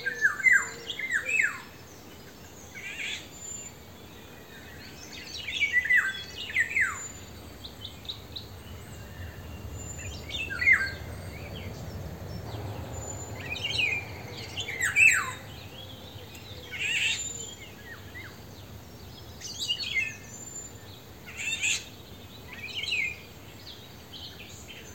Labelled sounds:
Eurasian Golden Oriole (Oriolus oriolus)